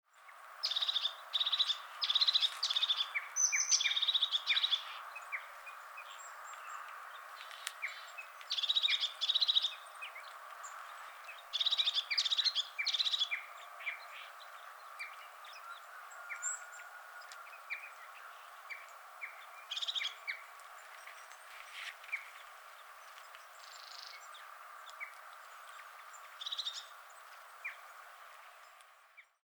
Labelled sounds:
European Crested Tit (Lophophanes cristatus)
- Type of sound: call
- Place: Gmina Lipowiec Kościelny, Mława County, Masovian Voivodeship, Poland
- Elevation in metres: 160
- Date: 2014-01-02 12:00